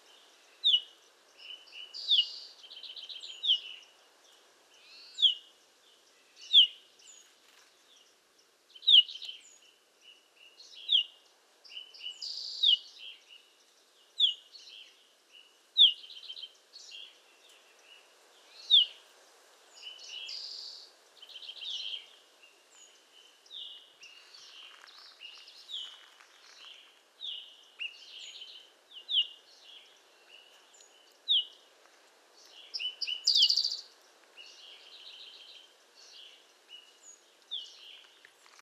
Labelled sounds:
Olive Warbler (Peucedramus taeniatus)
- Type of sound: call